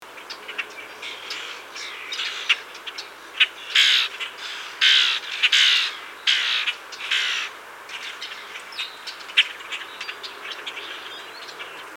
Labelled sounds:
Common Grackle (Quiscalus quiscula)
- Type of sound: alarm call
- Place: Sioux Center, Sioux, Iowa, United States
- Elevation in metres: 440
- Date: 2013-04-19 20:01
- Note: Possible raptor alarm from a grackle in leafless tree in residential yard given as a red-tailed hawk flew over the tree at close distance. Near sundown. Recorded with homemade parabolic reflector and Olympus LS-10S. Filtered background noise below 1kHz